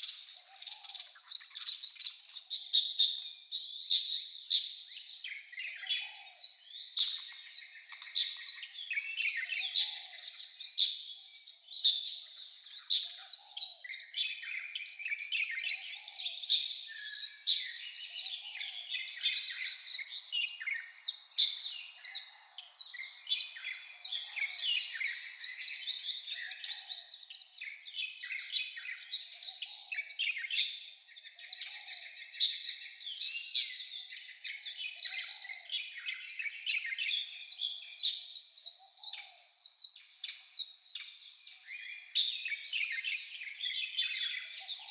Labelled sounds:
Swinhoe's White-eye (Zosterops simplex)
- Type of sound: dawn song